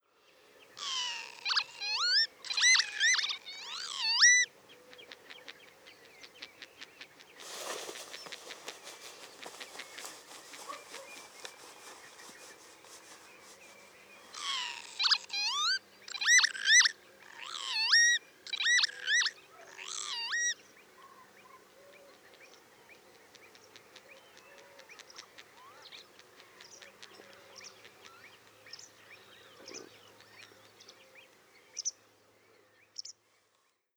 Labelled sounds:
Northern Lapwing (Vanellus vanellus)
- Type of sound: call, song
- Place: Arrondissement des Sables-d'Olonne (near Notre-Dame-de-Monts), Vendée, Pays de la Loire, Lim47, France
- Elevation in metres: 0
- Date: 2021-04-21 20:38